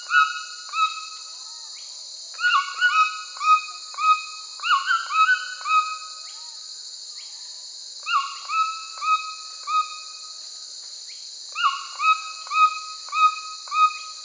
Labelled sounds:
White-throated Toucan (Ramphastos tucanus)
- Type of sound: song